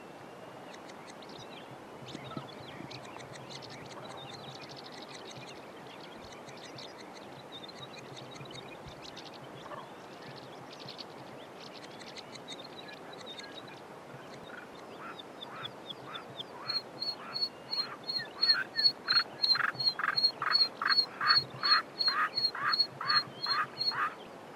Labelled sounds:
Desert Cisticola (Cisticola aridulus)
- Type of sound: song, subsong
- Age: adult
- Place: Emthanjeni Local Municipality, Bo-Karoo, Northern Cape, South Africa
- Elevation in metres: 1300
- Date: 2020-10-16 09:00
- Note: Bird seen calling from the top of a low bush surrounded by Karoo grassland in the Northern Cape in spring in the early morning